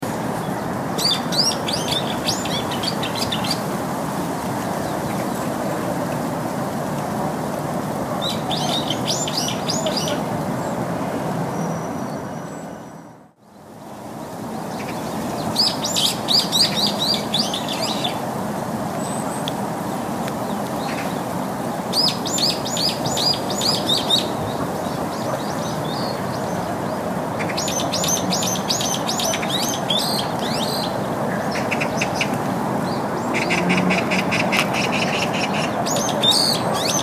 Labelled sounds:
Brown-eared Bulbul (Hypsipetes amaurotis)
- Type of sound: song
- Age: adult
- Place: Inwangsan Trail, Seoul, South Korea
- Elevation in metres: 110
- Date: 2016-04-01 09:07
- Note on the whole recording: Recorded with iPhone SE